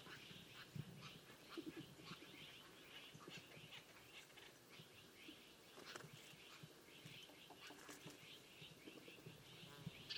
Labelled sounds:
Mexican Jay (Aphelocoma wollweberi)
- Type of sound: call